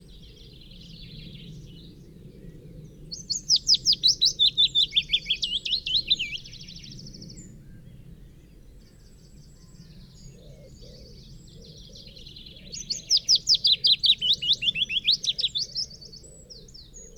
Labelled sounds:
Willow Warbler (Phylloscopus trochilus)
- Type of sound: song
- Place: Ryedale District (near West Lutton), North Yorkshire, England, United Kingdom
- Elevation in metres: 100
- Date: 2017-05-20 06:48